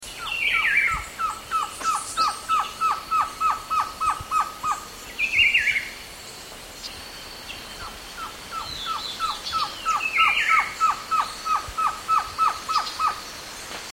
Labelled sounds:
Green-backed Trogon (Trogon viridis)
- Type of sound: song
- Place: Blanchiseusse Road, Trinidad & Tobago
- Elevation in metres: 650
- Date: 2008-07-26 15:00